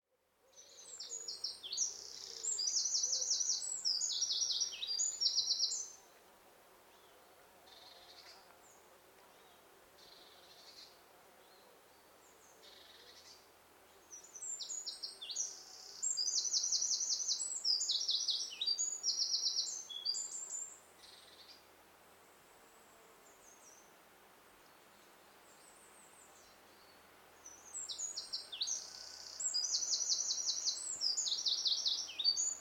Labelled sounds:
Eurasian Wren (Troglodytes troglodytes)
- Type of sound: song
- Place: Ards Forest Park & Friary, Ireland
- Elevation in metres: 80
- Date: 2021-07-07 08:00